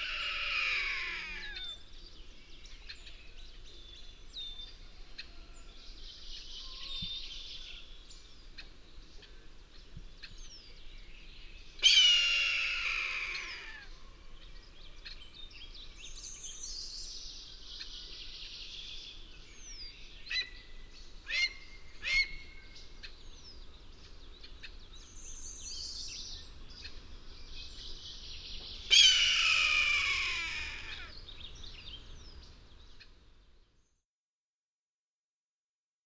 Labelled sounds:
Red-tailed Hawk (Buteo jamaicensis)